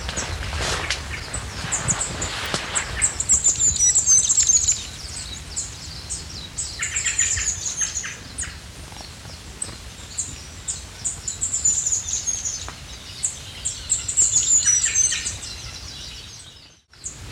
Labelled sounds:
Masked Flowerpiercer (Diglossa cyanea)
- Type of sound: song